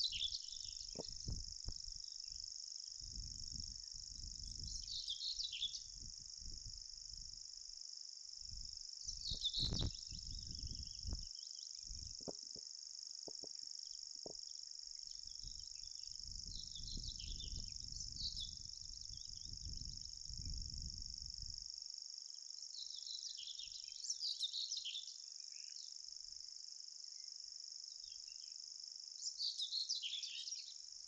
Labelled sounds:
Common Grasshopper Warbler (Locustella naevia)
- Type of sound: song